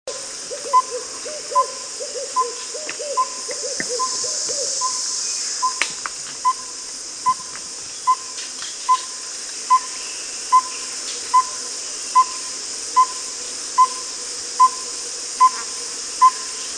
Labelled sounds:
Red-rumped Tinkerbird (Pogoniulus atroflavus)
- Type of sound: song
- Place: 2.5km NNE of Odumase Abrafo, Ghana
- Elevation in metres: 190
- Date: 2016-01-15 16:29